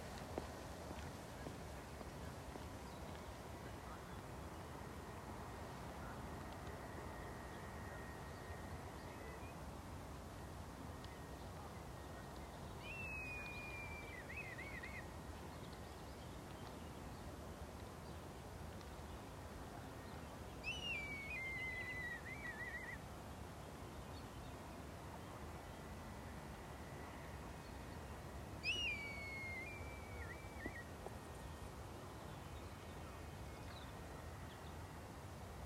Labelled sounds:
Red Kite (Milvus milvus)